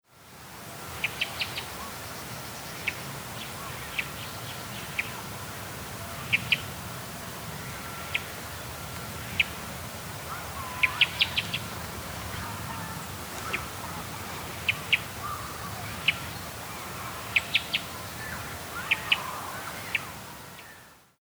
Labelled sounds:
Hermit Thrush (Catharus guttatus)
- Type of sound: call
- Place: Moraga, Contra Costa County, California, United States
- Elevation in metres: 140
- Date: 2021-11-08 11:00
- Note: One to five chup notes given after whine call, from within baccahris pilularis scrub. Same individual as in XC685502